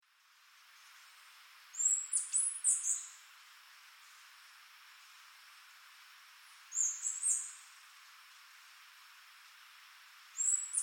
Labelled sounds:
Chestnut-capped Brushfinch (Arremon brunneinucha)
- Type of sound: call, song
- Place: Ciudad de Cuetzalan, Puebla, Mexico
- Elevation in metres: 1000
- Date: 2013-08-18 08:00
- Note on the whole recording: very little, hight in the trees... very mobile